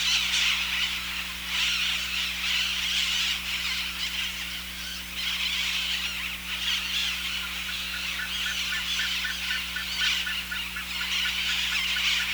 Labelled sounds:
Blue-crowned Parakeet (Thectocercus acuticaudatus)
- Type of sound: flight call